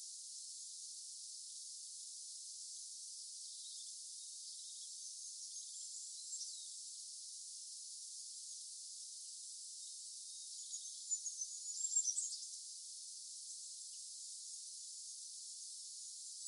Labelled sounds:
Goldcrest (Regulus regulus)
- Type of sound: song